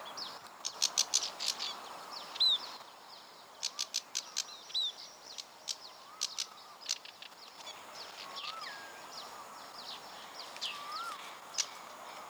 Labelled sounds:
Black-browed Reed Warbler (Acrocephalus bistrigiceps)
- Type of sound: call
- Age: adult
- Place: Cha-am Forest Park, Thailand
- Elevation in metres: 10
- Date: 2023-02-05 09:16
- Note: Reeds W of Forest Park